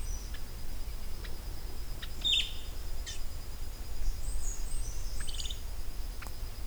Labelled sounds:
Boat-billed Flycatcher (Megarynchus pitangua)
- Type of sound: call
- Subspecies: chrysogaster
- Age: adult
- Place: Distrito Metropolitano de Quito, Pichincha, Parroquia Nanegalito, Nueva Granada, Hacienda Los Yumbos, Ecuador
- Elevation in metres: 1600
- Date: 2023-10-01 08:50